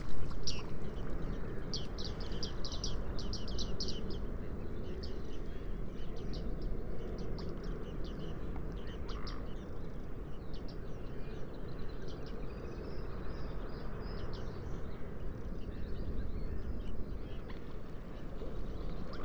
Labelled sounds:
Bearded Reedling (Panurus biarmicus)
- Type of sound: call, flight call
- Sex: male
- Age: adult
- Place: Tacumshin Lake (East End), County Wexford, Ireland
- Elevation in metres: 0
- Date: 2023-02-05 09:00
- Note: Several calls passing over the mike